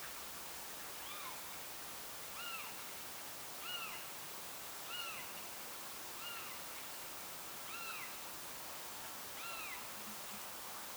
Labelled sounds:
Little Owl (Athene noctua)
- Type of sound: call
- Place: Aichtal, Stuttgart, Baden-Württemberg, Germany
- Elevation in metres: 380
- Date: 2023-10-30 06:00